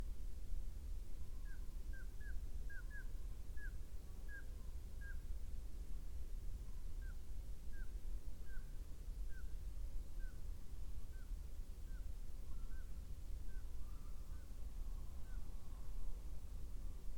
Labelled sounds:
Common Scoter (Melanitta nigra)
- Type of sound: nocturnal flight call
- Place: Great Britain, North Yorkshire, England, United Kingdom
- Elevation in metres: 30
- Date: 2021-04-08 22:30